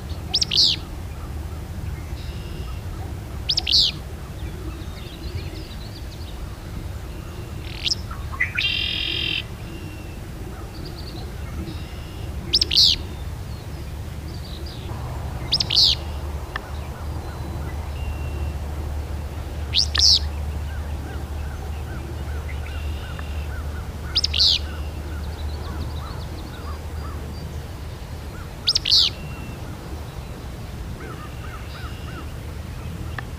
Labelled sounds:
Willow Flycatcher (Empidonax traillii)